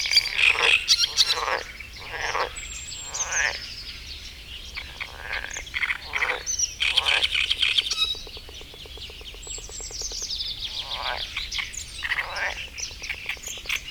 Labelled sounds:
Marsh Frog (Pelophylax ridibundus)
- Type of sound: advertisement call
- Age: adult
- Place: Gmina Tykocin (near Kiermusy), Powiat białostocki, Podlaskie, Poland
- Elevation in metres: 100
- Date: 2014-05-13 05:10
- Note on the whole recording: Marsh frog call ... from time edited extended recording ... background noise